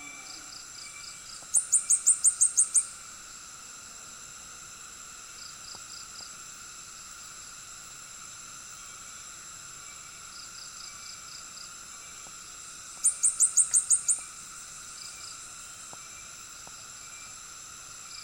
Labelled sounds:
Orange-bellied Flowerpecker (Dicaeum trigonostigma)
- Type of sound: song